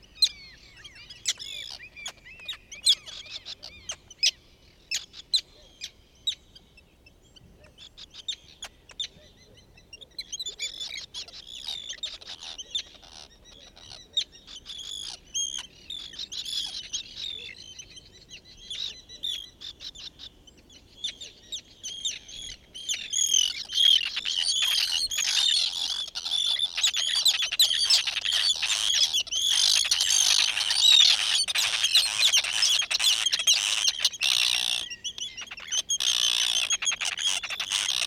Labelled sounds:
Arctic Tern (Sterna paradisaea)